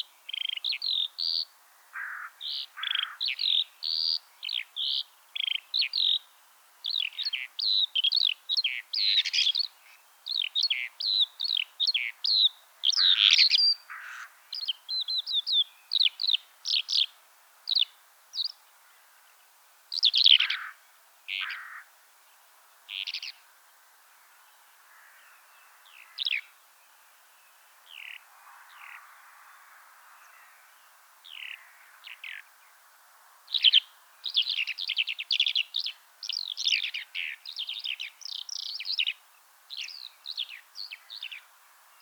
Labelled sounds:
Eurasian Skylark (Alauda arvensis)